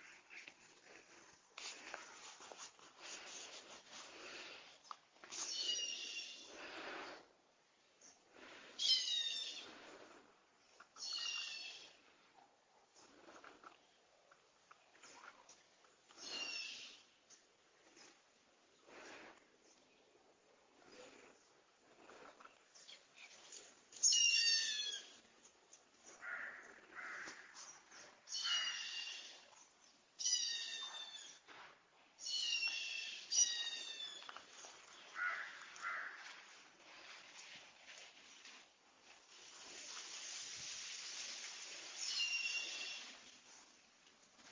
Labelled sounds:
Indian Grey Hornbill (Ocyceros birostris)